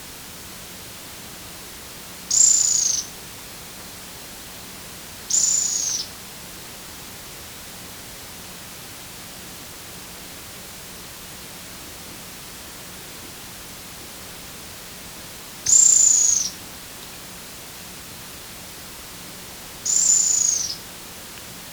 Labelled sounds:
Spotted Barbtail (Premnoplex brunnescens)
- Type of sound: song
- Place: Bremen-Cuchillas, Vereda Cruces, Filandia, Quindío, Colombia
- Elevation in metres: 1890
- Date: 2009-06-16 06:40